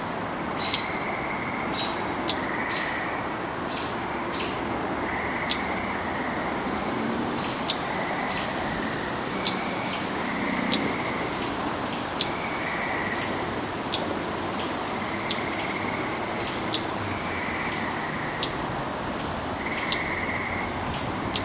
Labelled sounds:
Scarlet Tanager (Piranga olivacea)
- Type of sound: call